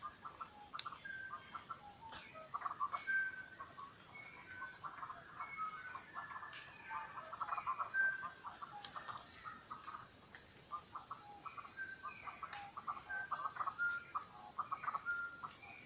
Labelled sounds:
Song Wren (Cyphorhinus phaeocephalus)